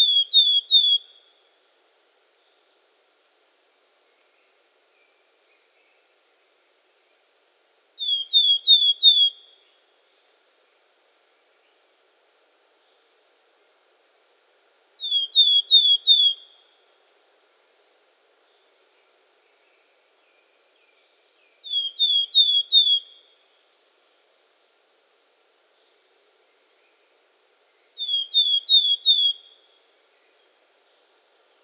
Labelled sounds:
Willow Tit (Poecile montanus)
- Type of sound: song